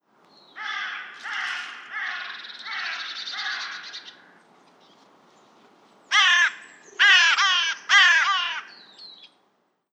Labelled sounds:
Hooded Crow (Corvus cornix)
- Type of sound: call
- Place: Baggböle, Umeå, Västerbottens län, Sweden
- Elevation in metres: 10
- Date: 2022-01-12 08:00